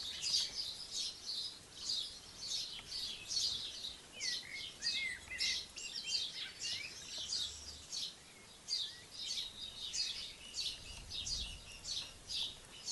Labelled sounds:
House Sparrow (Passer domesticus)